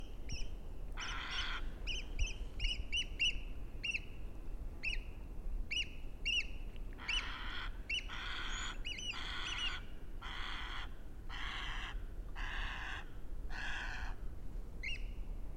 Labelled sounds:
White-faced Heron (Egretta novaehollandiae)
- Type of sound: alarm call, flight call
- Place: Okarito, Westland District, West Coast, New Zealand
- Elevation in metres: 0
- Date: 2018-01-28 08:00